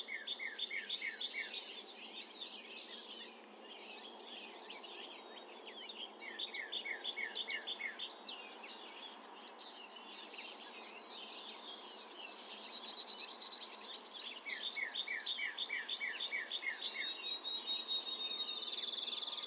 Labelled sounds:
Prairie Warbler (Setophaga discolor)
- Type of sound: song